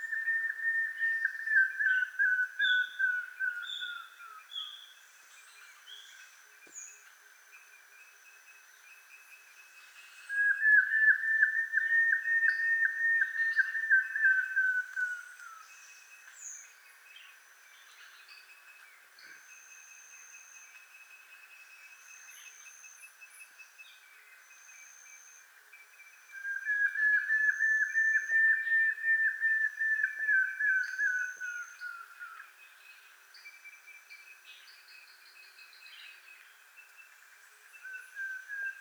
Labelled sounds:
Chocolate-backed Kingfisher (Halcyon badia)
- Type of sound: song